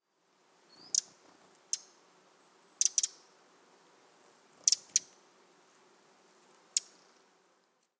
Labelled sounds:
Eurasian Wren (Troglodytes troglodytes)
- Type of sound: call
- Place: Puilaurens, Aude, Occitanie, France
- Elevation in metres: 950
- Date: 2020-10-31 15:40